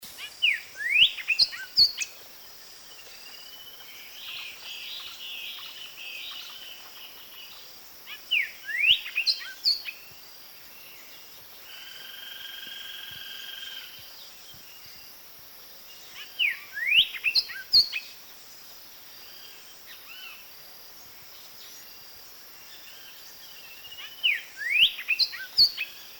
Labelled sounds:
Cinnamon-bellied Saltator (Saltator grandis)
- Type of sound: song
- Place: Cockscomb Basin Jaguar Preserve, Dangriga Prov., Belize
- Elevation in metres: 70
- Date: 1994-03-16